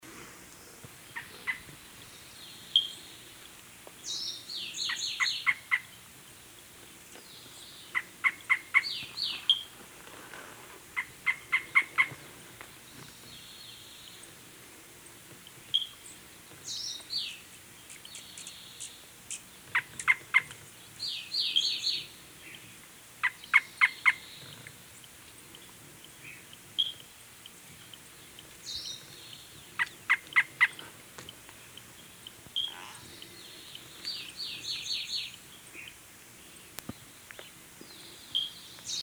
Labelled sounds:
Blackish Tapaculo (Scytalopus latrans)
- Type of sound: song
- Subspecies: subcinereus
- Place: Azuay: Guagualoma, Ecuador
- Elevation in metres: 3150
- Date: 1993-02-12 06:28